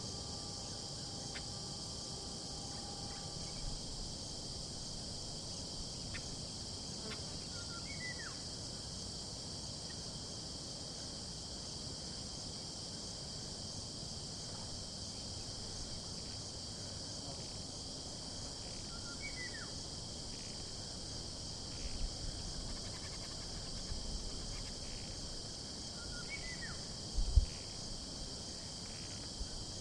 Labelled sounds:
Collared Palm Thrush (Cichladusa arquata)
- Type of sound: alarm call, song
- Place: Hwange, Matabeleland North, Zimbabwe
- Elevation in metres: 950
- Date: 2014-11-17 07:30